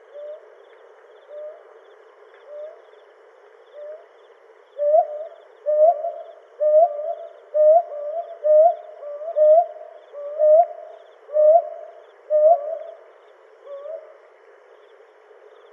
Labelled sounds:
Hume's Hawk-Owl (Ninox obscura)
- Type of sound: song